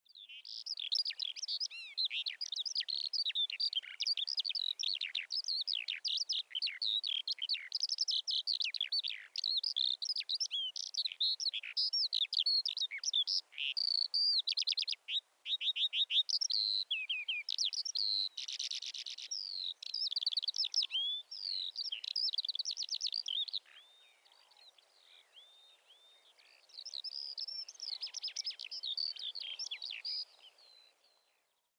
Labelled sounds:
Eurasian Skylark (Alauda arvensis)
- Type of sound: song
- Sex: male
- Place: Gorbacz Nature Reserve, Podlaskie Voivodeship, Poland
- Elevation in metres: 140
- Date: 2017-03-26 11:00
- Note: habitat: farmland, meadows